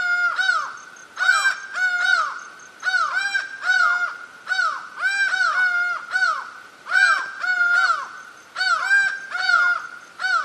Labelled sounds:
Laughing Falcon (Herpetotheres cachinnans)